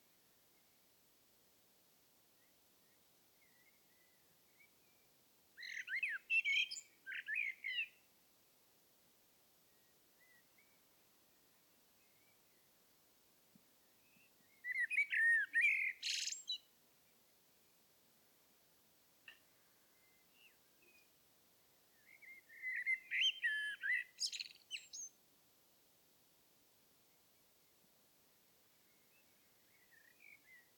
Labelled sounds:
Common Blackbird (Turdus merula)
- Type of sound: song